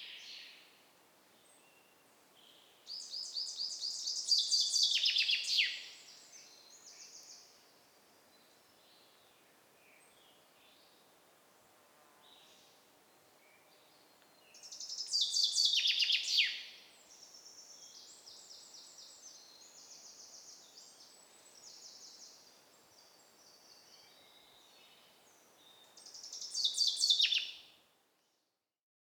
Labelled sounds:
Common Chaffinch (Fringilla coelebs)
- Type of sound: song